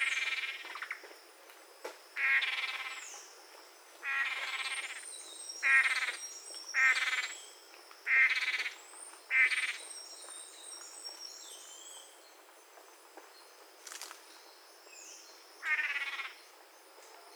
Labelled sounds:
Blue-backed Manakin (Chiroxiphia pareola)